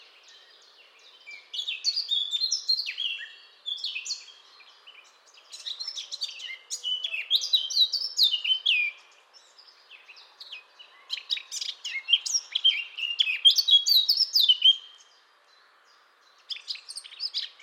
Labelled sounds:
Eurasian Blackcap (Sylvia atricapilla)
- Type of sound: song
- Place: Brunehaut, Hainaut, Wallonie, Belgium
- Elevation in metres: 30
- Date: 2021-05-12 07:05